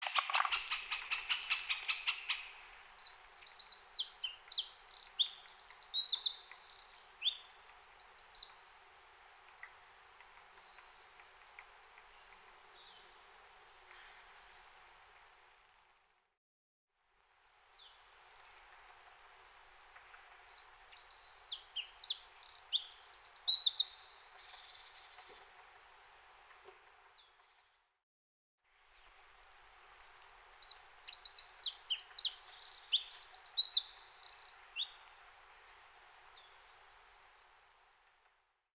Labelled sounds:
Eurasian Wren (Troglodytes troglodytes)
- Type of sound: song, autumnal song
- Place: Gmina Iłowo-Osada (near Iłowo-Osada), Działdowo County, Warmian-Masurian Voivodeship, Poland
- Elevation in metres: 140
- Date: 2013-11-24 09:30